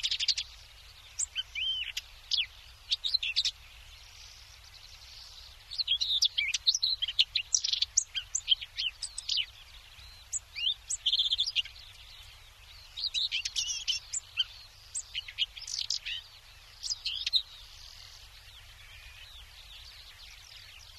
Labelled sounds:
Common Whitethroat (Curruca communis)
- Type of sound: song